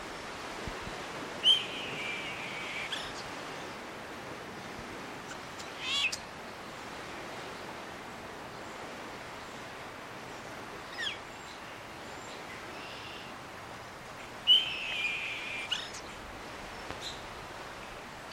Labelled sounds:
Common Starling (Sturnus vulgaris)
- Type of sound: imitation
- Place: Notre-Dame-de-l'Île-Perrot, Vaudreuil-Soulanges Regional County Municipality, Quebec, Canada
- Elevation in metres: 20
- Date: 2014-05-01 17:28
- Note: Starling apparently imitating hawk. Bird was atop a bare deciduous tree. Sound quality not great because it was recorded next to the Saint-Lawrence River on a windy day. Modifications: HPF1000